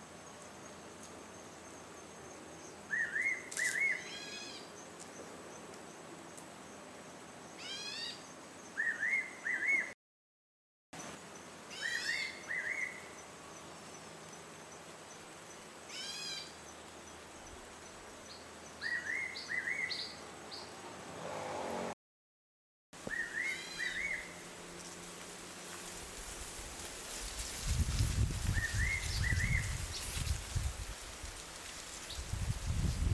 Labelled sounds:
Fairy Pitta (Pitta nympha)
- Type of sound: song